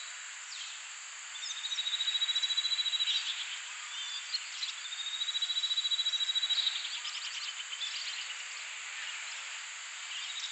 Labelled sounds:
Asian Brown Flycatcher (Muscicapa dauurica)
- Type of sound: subsong